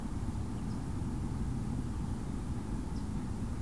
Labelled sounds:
Yellowhammer (Emberiza citrinella)
- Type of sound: call, flight call
- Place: Amersfoort, Graaf Janlaan, Utrecht, Netherlands
- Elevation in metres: 10
- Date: 2018-10-29 07:00